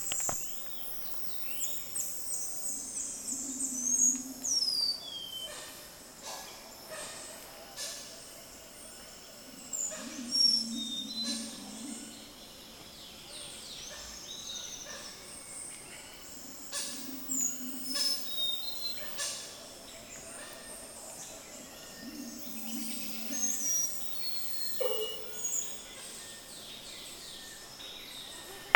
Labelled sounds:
White-throated Jungle Flycatcher (Vauriella albigularis)
- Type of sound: masl song
- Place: Sibilaw Research Station Panay, Philippines
- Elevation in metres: 700
- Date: 2017-03-21 08:00